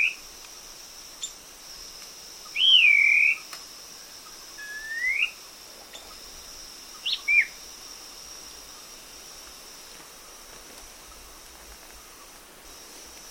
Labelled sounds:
Streaked Wren-Babbler (Gypsophila brevicaudata)